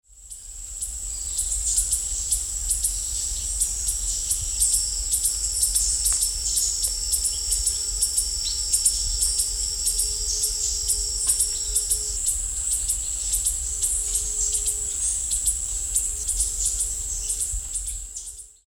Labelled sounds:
Blue-whiskered Tanager (Tangara johannae)
- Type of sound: begging call
- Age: juvenile
- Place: Esmeraldas: Playa de Oro, village and vicinity, Río Santiago, Ecuador
- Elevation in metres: 130
- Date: 1997-07-24